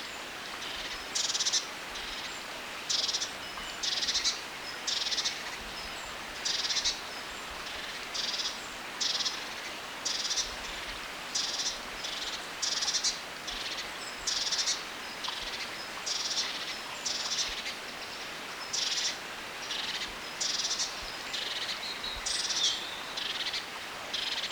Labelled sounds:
African Blue Tit (Cyanistes teneriffae)